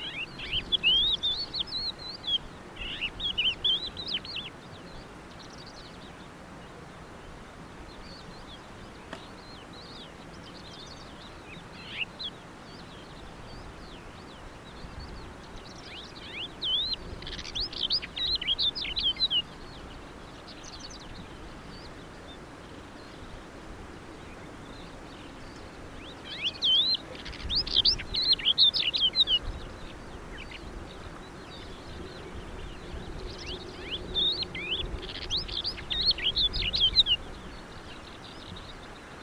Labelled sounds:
Thekla's Lark (Galerida theklae)
- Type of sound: song